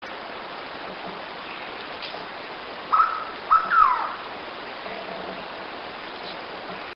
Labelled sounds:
Hooded Berryeater (Carpornis cucullata)
- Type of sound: song
- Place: Agrião, Parque Nacional da Serra do Itajaí, Presidente Nereu, Santa Catarina, Brazil
- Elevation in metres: 440
- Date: 2007-08-12